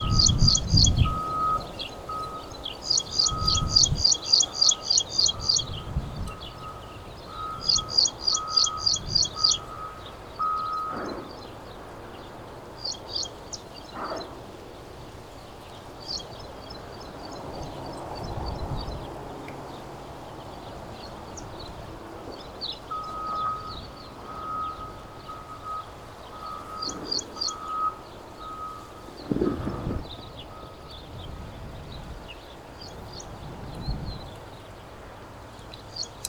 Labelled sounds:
Delicate Prinia (Prinia lepida)
- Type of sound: call, song
- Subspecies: lepida
- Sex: male
- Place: Safwa, Al-Qatif, Eastern Province, Saudi Arabia
- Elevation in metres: 10
- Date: 2022-04-07 08:00
- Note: First of two singing males recorded at this site